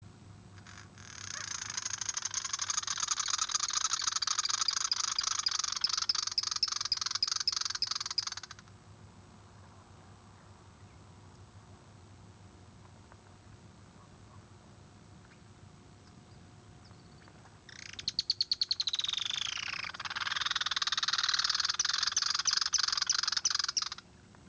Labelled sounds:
Curve-billed Reedhaunter (Limnornis curvirostris)
- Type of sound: duet, song
- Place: Colônia Z3 - Pelotas, Rio Grande do Sul, Brazil
- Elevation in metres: 0
- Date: 2008-08-09 09:10